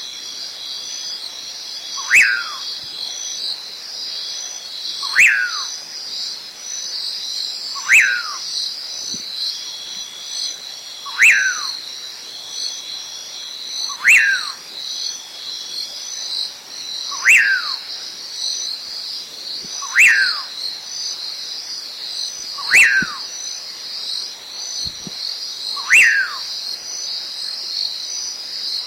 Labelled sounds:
Pauraque (Nyctidromus albicollis)
- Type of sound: song